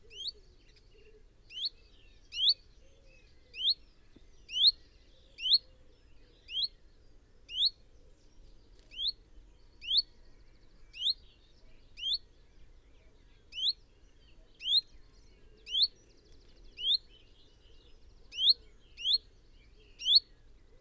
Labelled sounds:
Common Chiffchaff (Phylloscopus collybita)
- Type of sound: call